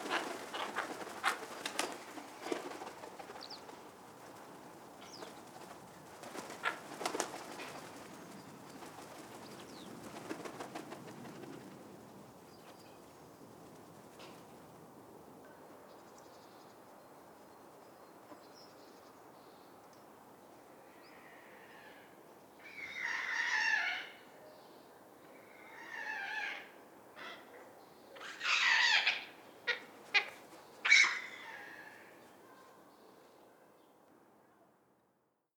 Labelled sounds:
Black-headed Gull (Chroicocephalus ridibundus)